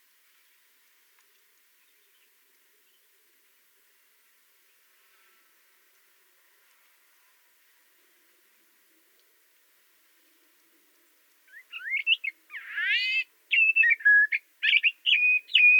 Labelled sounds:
LeConte's Thrasher (Toxostoma lecontei)
- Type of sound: song